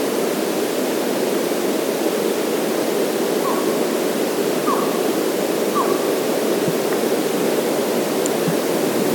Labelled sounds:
Northern Saw-whet Owl (Aegolius acadicus)
- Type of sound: alarm call, song
- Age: adult
- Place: Mount Wilson Road mile 0.8, San Gabriel Mountains, Los Angeles County, California, United States
- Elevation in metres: 1500
- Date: 2021-03-01 19:00
- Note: Spontaneous calls heard shortly after another owl species vocalized nearby. Habitat: north-facing slope with bigcone Douglas-fir, canyon live oak, incense cedar, Coulter pine, white alder, California bay, and montane chaparral. Equipment: Sony PCM-M10, Sennheiser ME62, and a Telinga 22 inch parabola hand-held. The vocalizations occurred at about 90 degrees relative to where the dish was aimed. Edits: trimmed and normalized to -3 dB, which reduced the volume somewhat